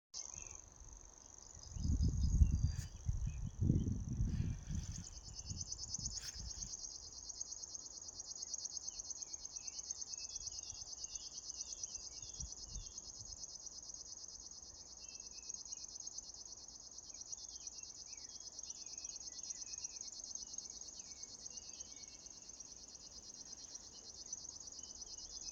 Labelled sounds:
River Warbler (Locustella fluviatilis)
- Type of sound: song
- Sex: male
- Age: adult
- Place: Svedala, Svedala Municipality, Skåne County, Sweden
- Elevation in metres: 50
- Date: 2023-06-09 20:30